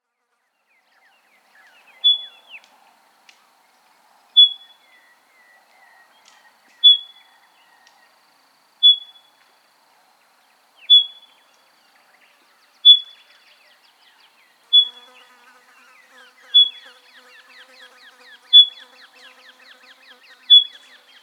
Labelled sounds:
Spotted Pardalote (Pardalotus punctatus)
- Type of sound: song
- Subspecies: xanthopyge
- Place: Nombinnie Nature Reserve, New South Wales, Australia
- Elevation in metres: 160
- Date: 2016-09-08 17:00